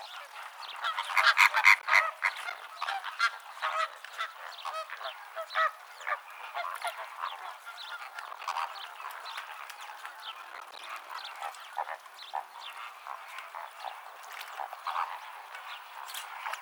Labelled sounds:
Greater Flamingo (Phoenicopterus roseus)